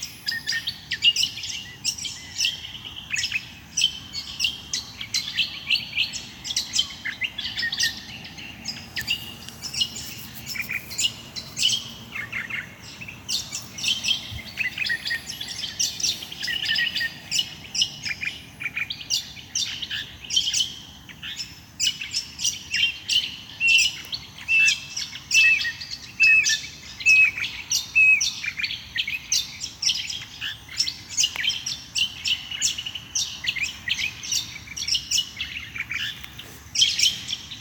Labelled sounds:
Brown Honeyeater (Lichmera indistincta)
- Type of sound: dawn song